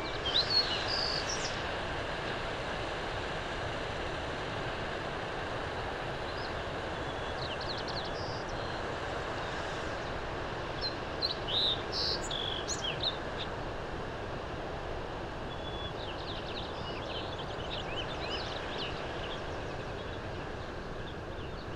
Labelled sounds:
Slate-colored Fox Sparrow (Passerella schistacea)